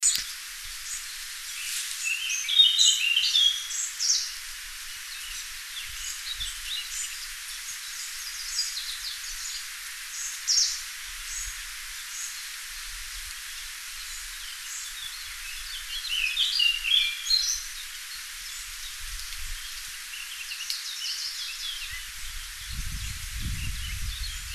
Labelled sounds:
Greenish Warbler (Phylloscopus trochiloides)
- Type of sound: begging call, call, song
- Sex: female, male
- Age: adult, juvenile
- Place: Lublin Governorate (near Lublin), Lublin, Lubelskie, Poland
- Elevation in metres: 220
- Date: 2020-07-18 07:00
- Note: low frequencies cut due to wind and city noise ..... here full family can be heard .....with 3 juvs making typical, low volume begging calls .... for me it is very easy to miss these calls in field situation as they sound just like juvs of several other species